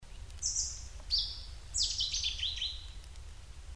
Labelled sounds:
Cetti's Warbler (Cettia cetti)
- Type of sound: song
- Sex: male
- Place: arroyo algarbe, hinojos, huelva, andalucía, Spain
- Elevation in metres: 60
- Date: 2017-09-27
- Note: grabado en el zarzal de un arroyo que cruza un bosque mixto de pinos y alcornoques